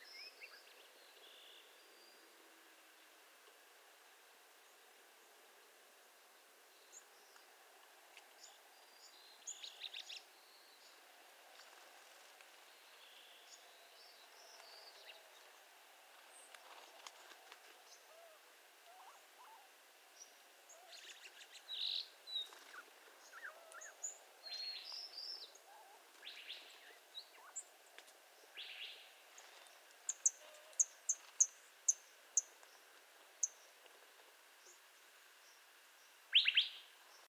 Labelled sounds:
Curve-billed Thrasher (Toxostoma curvirostre)